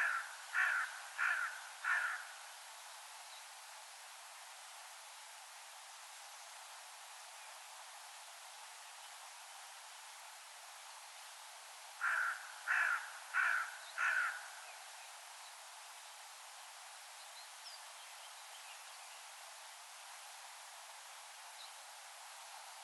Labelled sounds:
Carrion Crow (Corvus corone)
- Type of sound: call